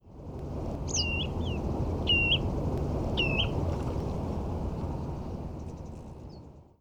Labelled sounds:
Common Ringed Plover (Charadrius hiaticula)
- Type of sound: flight call
- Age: juvenile
- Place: Corigliano-Rossano, Province of Cosenza, Calabria, Italy
- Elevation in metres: 0
- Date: 2023-09-17 09:37